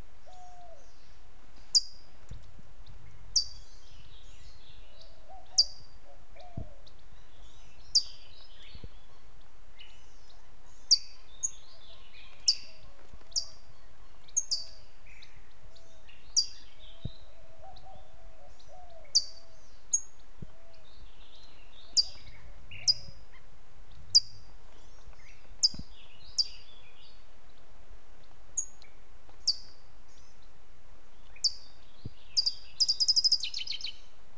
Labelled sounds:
California Towhee (Melozone crissalis)
- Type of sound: song